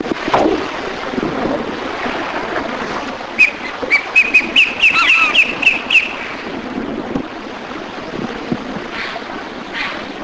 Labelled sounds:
Western Osprey (Pandion haliaetus)
- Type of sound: song
- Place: Llanos - Hato El Cedral, Venezuela
- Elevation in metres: 50